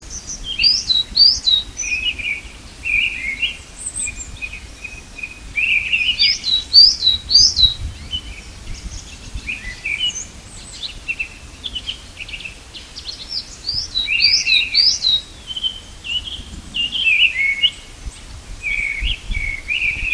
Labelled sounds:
Coal Tit (Periparus ater)
- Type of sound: song
- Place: Borovata gora, Strelcha, Pazardzhik Province, Bulgaria
- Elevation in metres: 480
- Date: 2015-03-02 16:07